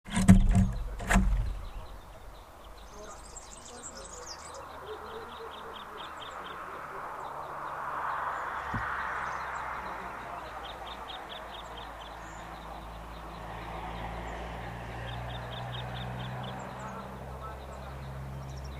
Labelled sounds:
European Serin (Serinus serinus)
- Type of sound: call, song
- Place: refugio de la serpiente, estepa, Sevilla, Andalucía, Spain
- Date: 2015-01-10